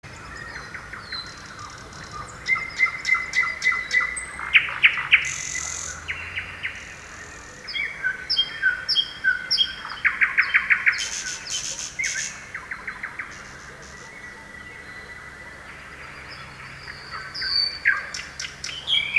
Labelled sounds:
Thrush Nightingale (Luscinia luscinia)
- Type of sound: song
- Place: Kokshamary, Zvenigovsky District, Mari El Republic, Russian Federation
- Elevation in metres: 50
- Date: 2021-05-11 05:30